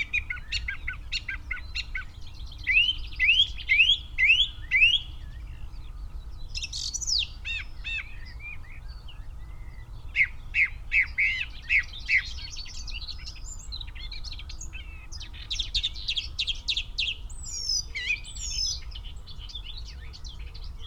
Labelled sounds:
Song Thrush (Turdus philomelos)
- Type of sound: song